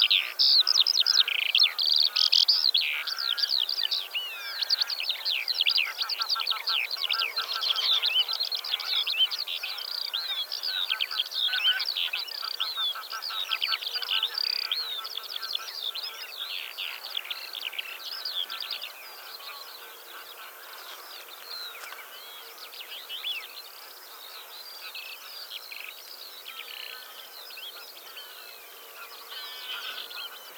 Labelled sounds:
Eurasian Skylark (Alauda arvensis)
- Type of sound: song